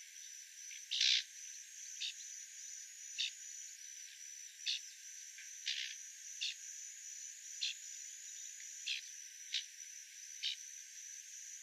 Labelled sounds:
African Reed Warbler (Acrocephalus baeticatus)
- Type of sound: call